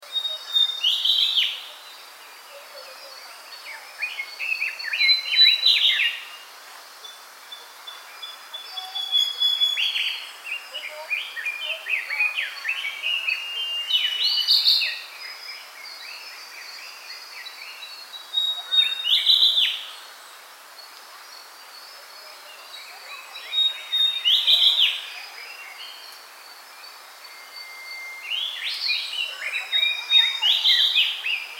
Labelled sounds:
Grey-bellied Tesia (Tesia cyaniventer)
- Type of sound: song
- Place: near Xianfeng temple, Emei Shan, Sichuan, China
- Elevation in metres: 1800
- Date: 2014-07-22 08:30
- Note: Recorded from the main trail just past Xianfeng temple when walking uphill. Tricky bird circling around us through bamboo/understorey, crossing the path several times, in response to playback of its own call, recorded a little earlier. It took us quite a few minutes to get some decent views of the bird who made this (to us mysterious) call. Surprisingly, it turned out to be a Grey-bellied Tesia (small stocky bird with grey belly, clear eyebrow and greenish-brown back). As far as I could find so far, there are no previous records for this species from Emei Shan. Its known range in China is listed as West Yunnan, SE Xizang and Guangxi (source: HBW). Interested to hear any thoughts on this record(ing). Fellow observers: Ben Wielstra and Roland Zeidler. Recorded with internal microphone of Edirol R09-HR